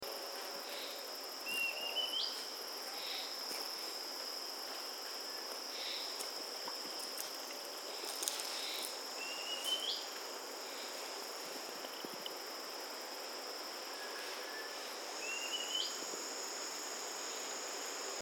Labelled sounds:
Peruvian Tyrannulet (Zimmerius viridiflavus)
- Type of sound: song
- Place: Plataforma, San Martin, Peru
- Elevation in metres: 1600
- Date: 2013-09-21 15:21